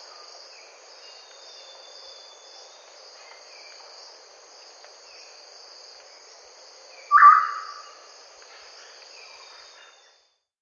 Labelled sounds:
Black-capped Tinamou (Crypturellus atrocapillus)
- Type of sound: song